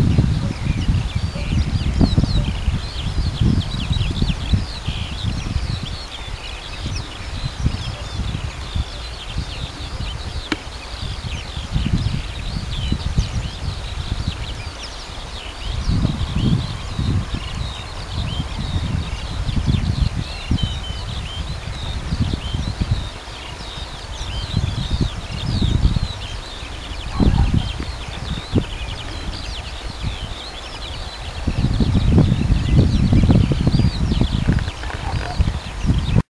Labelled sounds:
Eurasian Skylark (Alauda arvensis)
- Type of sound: song